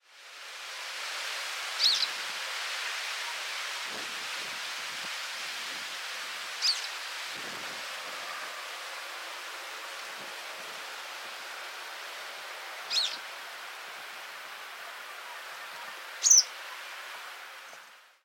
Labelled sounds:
Western Yellow Wagtail (Motacilla flava)
- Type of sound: call
- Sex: male
- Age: adult
- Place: Tazovsky, Tazovsky District, Yamalo-Nenetskiy, Russian Federation
- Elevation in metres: 30
- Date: 2017-07-06 12:30
- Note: Male with distinct but rather short supercilium